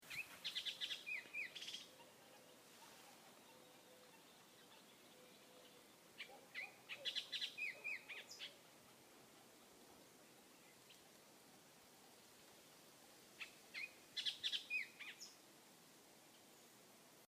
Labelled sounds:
Bullock's Oriole (Icterus bullockii)
- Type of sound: song
- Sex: male
- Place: Cibola, La Paz, Arizona, United States
- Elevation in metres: 70
- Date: 2013-04-10 06:34